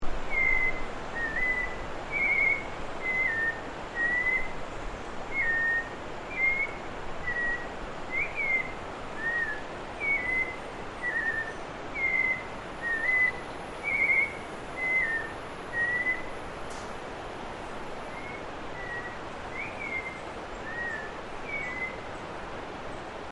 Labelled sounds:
White-necked Thrush (Turdus albicollis)
- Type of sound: song
- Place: Ecuador Parque Nacional Podocarpus, sector Rio Bombuscaro, Zamora-Chinchipe, Ecuador
- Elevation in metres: 1000
- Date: 2011-05-02 08:51